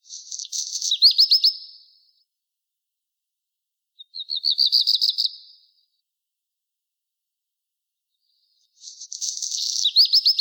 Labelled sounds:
Black Redstart (Phoenicurus ochruros)
- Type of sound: song